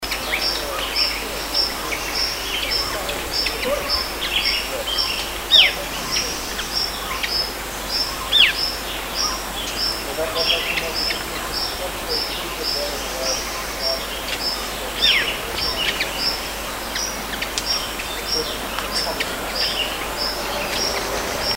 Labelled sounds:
Striated Bulbul (Alcurus striatus)
- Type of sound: call
- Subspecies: arctus
- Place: Mongar, Bhutan
- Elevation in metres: 1600
- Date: 2012-11-19 11:30
- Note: Several birds moving through open canopy next to the road